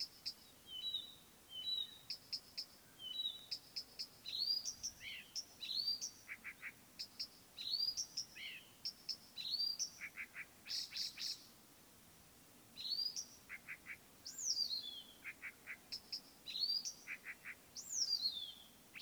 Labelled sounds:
Blyth's Reed Warbler (Acrocephalus dumetorum)
- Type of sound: song